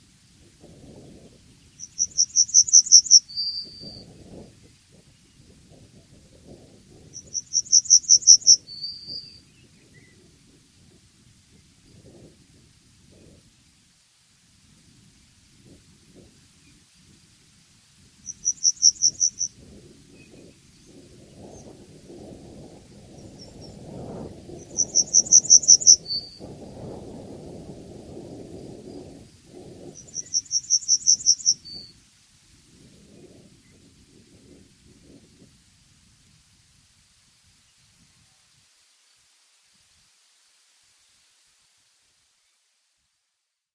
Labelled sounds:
Yellowhammer (Emberiza citrinella)
- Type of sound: song